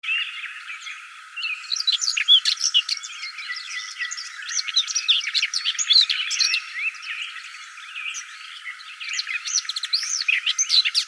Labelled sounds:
Common Whitethroat (Curruca communis)
- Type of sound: song
- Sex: male
- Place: Cheboksary, gorod Cheboksary, Республика Чувашская - Чувашия, Russian Federation
- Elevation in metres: 190
- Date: 2014-05-26 19:30